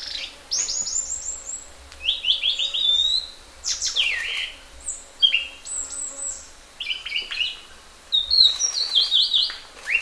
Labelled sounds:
Sulawesi Thrush (Cataponera turdoides)